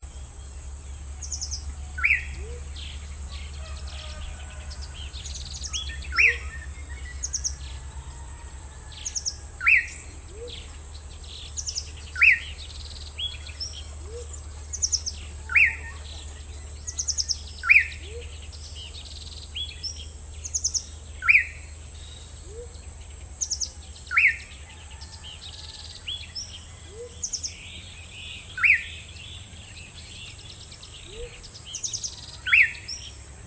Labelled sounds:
Buff-breasted Wren (Cantorchilus leucotis)
- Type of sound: song
- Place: Metetí, Darién, Panama
- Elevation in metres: 50
- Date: 2020-05-25 06:53